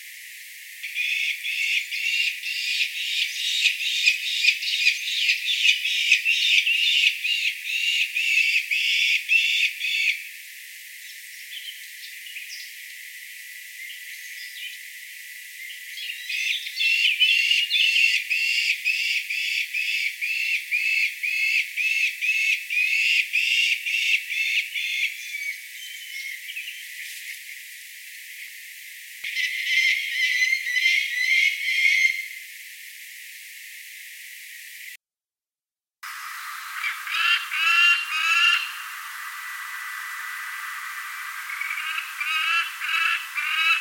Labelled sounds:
Peregrine Falcon (Falco peregrinus)
- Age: juvenile
- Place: Pyrénées National Park (near Arudy), Pyrénées-Atlantiques, Aquitaine, France
- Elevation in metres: 600
- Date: 2015-05-20 17:00
- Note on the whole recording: Calls of juvénile near the nest. Alarm or begging call ?